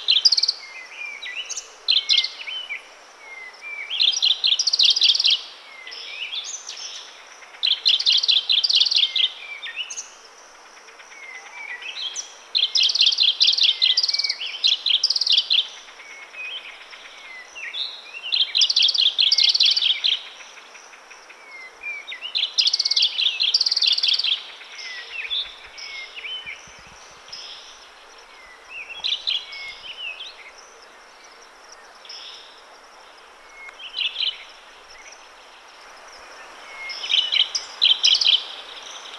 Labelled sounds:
Yellow-throated Apalis (Apalis flavigularis)
- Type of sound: song